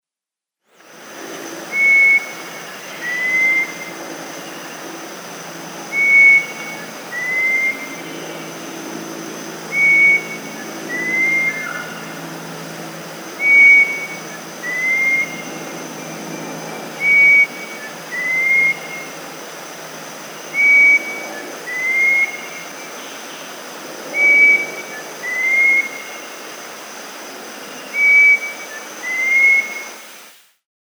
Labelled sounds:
Chestnut-breasted Cuckoo (Cacomantis castaneiventris)
- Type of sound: song
- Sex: male
- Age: adult
- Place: Dablin Creek, Tabubil, Western Province, Papua New Guinea
- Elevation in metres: 850
- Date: 1993-10-09 08:20
- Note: The " see-saw " song. Low-end filtered for plane noise